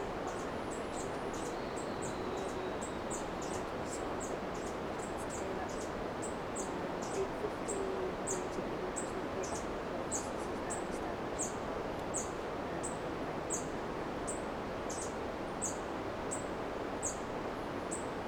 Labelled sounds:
Violet Sabrewing (Campylopterus hemileucurus)
- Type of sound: call